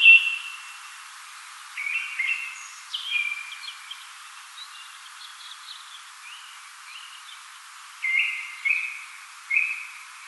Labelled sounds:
Song Thrush (Turdus philomelos)
- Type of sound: song